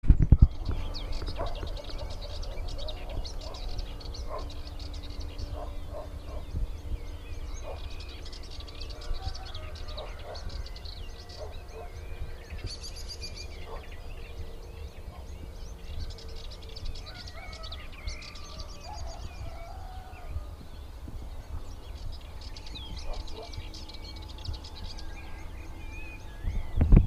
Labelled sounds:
Sardinian Warbler (Curruca melanocephala)
- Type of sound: song
- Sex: male
- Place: vereda de los plateros, los palacios, sevilla, andalucía, Spain
- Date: 2014-05-06
- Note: Variated plantations but principally olive trees. Mosaico de cultivos, principalmente olivos, campos harados y algo de vegetación natural